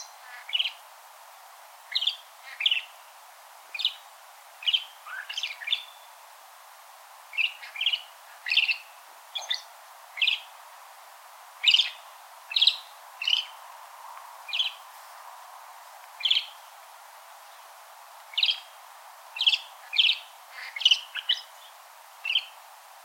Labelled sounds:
Great Grey Shrike (Lanius excubitor)
- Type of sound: song